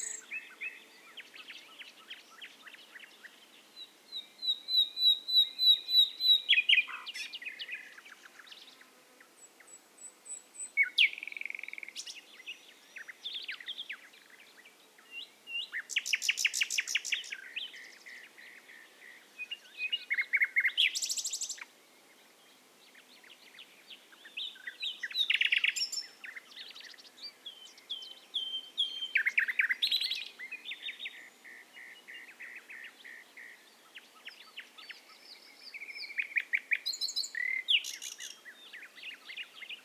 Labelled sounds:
Common Nightingale (Luscinia megarhynchos)
- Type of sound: song